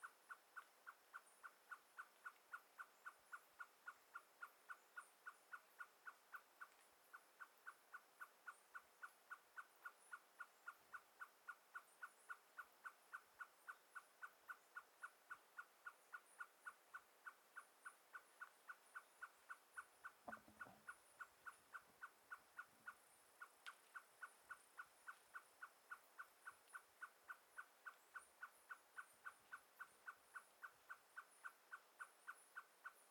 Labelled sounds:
Blackish Tapaculo (Scytalopus latrans)
- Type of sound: song